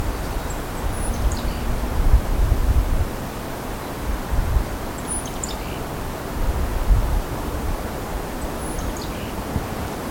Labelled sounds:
Carolina Chickadee (Poecile carolinensis)
- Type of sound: song
- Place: Matawan, Middlesex County, New Jersey, United States
- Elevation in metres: 10
- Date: 2020-03-13 14:00
- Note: Pine Forest